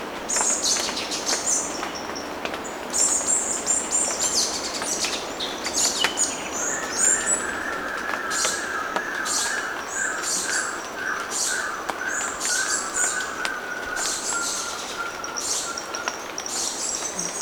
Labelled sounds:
Ochre-breasted Tanager (Chlorothraupis stolzmanni)
- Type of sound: song